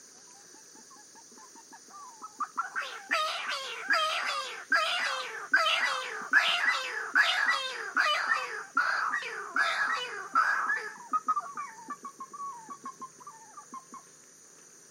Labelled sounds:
Pale-vented Bush-hen (Amaurornis moluccana)
- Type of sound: song
- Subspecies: moluccana
- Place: Foli, Halmahera, Indonesia
- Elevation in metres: 120
- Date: 2017-07-07 18:00